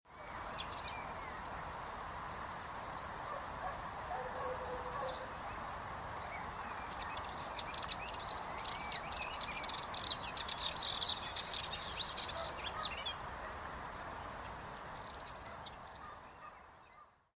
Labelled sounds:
Melodious Warbler (Hippolais polyglotta)
- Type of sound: song
- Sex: male
- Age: adult
- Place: Sítio de Cabanas, São Vicente, Braga, Braga, Portugal
- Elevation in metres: 150
- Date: 2020-05-14 19:48